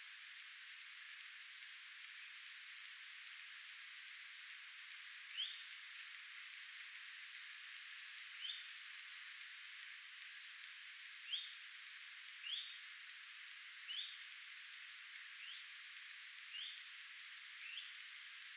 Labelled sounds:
Common Chiffchaff (Phylloscopus collybita)
- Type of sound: call